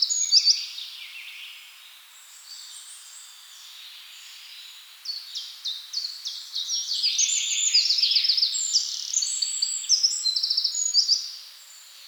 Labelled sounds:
Eurasian Wren (Troglodytes troglodytes)
- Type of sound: song